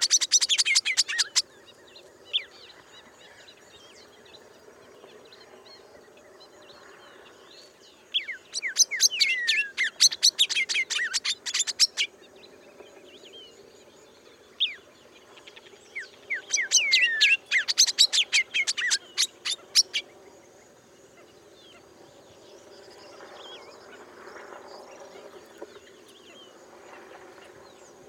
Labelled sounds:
Blue-grey Saltator (Saltator coerulescens)